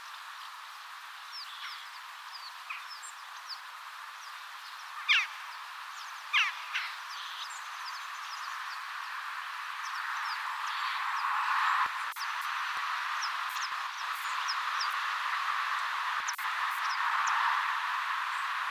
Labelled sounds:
Western Yellow Wagtail (Motacilla flava)
- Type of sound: flight call
- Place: Nansen Hill (Ventnor Downs), Isle of Wight, England, United Kingdom
- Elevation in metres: 170
- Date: 2021-09-11 08:48